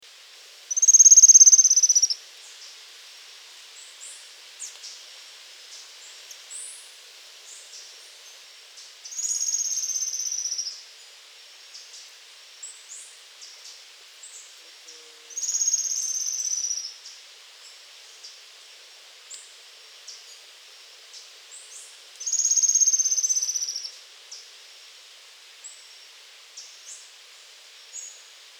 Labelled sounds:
Foothill Stipplethroat (Epinecrophylla spodionota)
- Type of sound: song
- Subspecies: sororia
- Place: Quebrada Mishquiyacu, Moyobamba, San Martin, Peru
- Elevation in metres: 1100
- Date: 2009-12-20 15:50